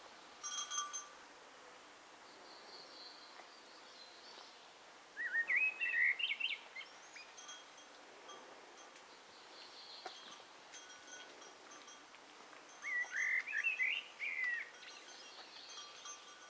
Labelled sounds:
Common Blackbird (Turdus merula)
- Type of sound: song
- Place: Lesvos (near Moni Agiou Ioannou Theologou), North Aegean Region, Decentralized Administration of the Aegean, Greece
- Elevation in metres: 500
- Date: 2023-05-03 10:54